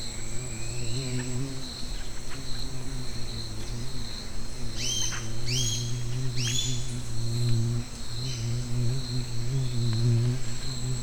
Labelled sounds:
Zimmer's Flatbill (Tolmomyias assimilis)
- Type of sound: song